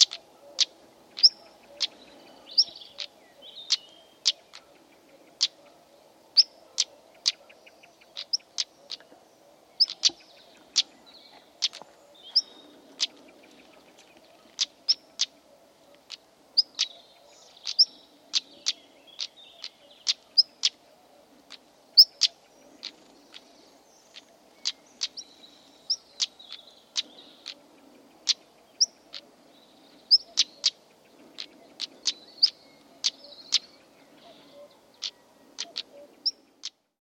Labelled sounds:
European Stonechat (Saxicola rubicola)
- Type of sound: call